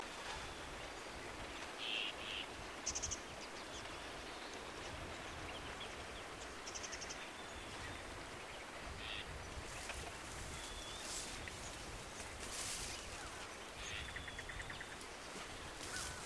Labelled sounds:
White-shouldered Black Tit (Melaniparus guineensis)
- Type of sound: call
- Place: Station scientifique de Lamto, Ivory Coast
- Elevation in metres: 80
- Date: 2017-02-12 11:00
- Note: Calls from a small family group